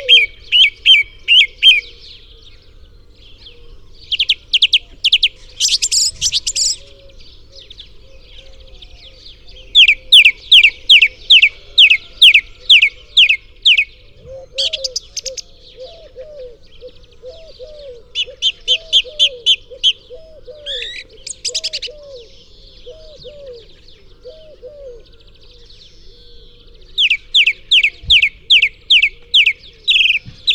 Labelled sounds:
Song Thrush (Turdus philomelos)
- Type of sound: song